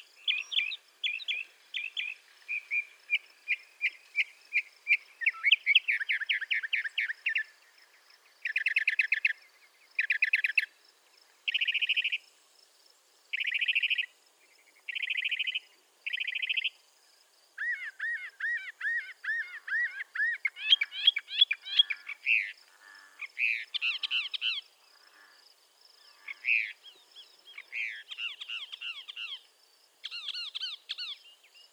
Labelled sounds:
Northern Mockingbird (Mimus polyglottos)
- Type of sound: song